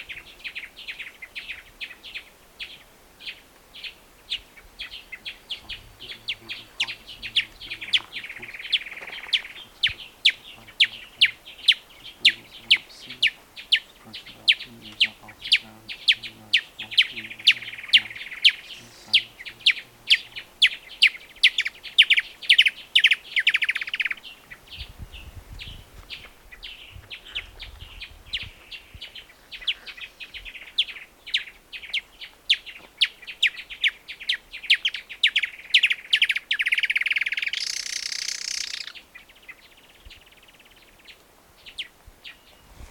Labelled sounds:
Common Bush Tanager (Chlorospingus flavopectus)
- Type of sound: song